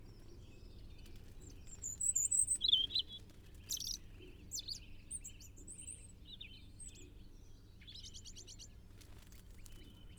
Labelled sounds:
European Robin (Erithacus rubecula)
- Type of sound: song
- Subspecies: melophilus
- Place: Ryedale District, (near Helperthorpe), North Yorkshire, England, United Kingdom
- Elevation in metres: 80
- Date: 2020-03-02 06:13